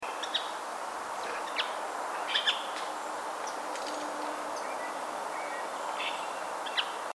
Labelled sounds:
Grey Silky-flycatcher (Ptiliogonys cinereus)
- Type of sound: call
- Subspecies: pallescens
- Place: Nr Rancho Nuevo, southeast of San Cristóbal de las Casas, Chiapas, Mexico
- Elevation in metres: 2400
- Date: 2015-03-19 08:41